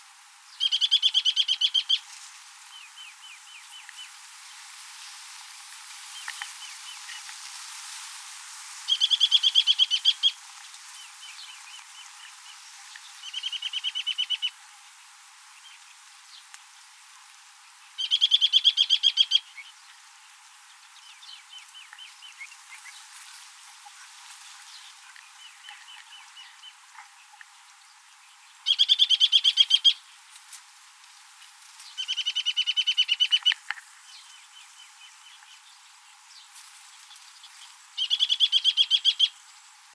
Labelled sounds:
Reed Parrotbill (Calamornis heudei)
- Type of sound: song